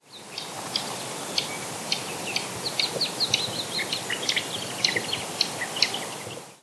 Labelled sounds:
Dusky Warbler (Phylloscopus fuscatus)
- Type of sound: call
- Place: Rechka Mishiha village at Baikal Ringing Station, Tankhoy, Irkutsk, Russian Federation
- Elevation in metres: 460
- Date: 2019-05-30 07:00